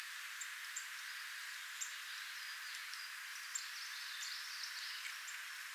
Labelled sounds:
Eurasian Nuthatch (Sitta europaea)
- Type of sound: call
- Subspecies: asiatica
- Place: Baikal Ringing Station, Tankhoy, Irkutsk, Russian Federation
- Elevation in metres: 440
- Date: 2018-06-06 12:41